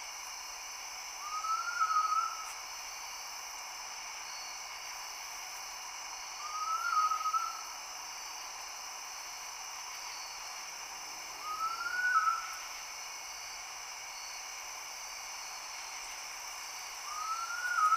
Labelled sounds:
Eastern Screech Owl (Megascops asio)
- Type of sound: call